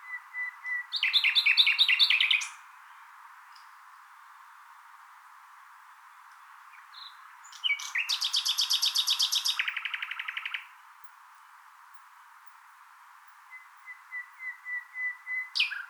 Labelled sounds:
Common Nightingale (Luscinia megarhynchos)
- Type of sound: song